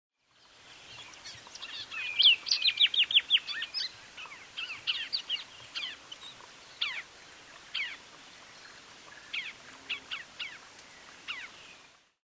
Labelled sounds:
House Wren (Troglodytes aedon)
- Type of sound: song
- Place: PNN Sumapáz, laguna de Chisacá, Colombia
- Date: 2021-11-26 05:30
- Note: Presumably this species. Quite surprisingly common in undisturbed paramo habitat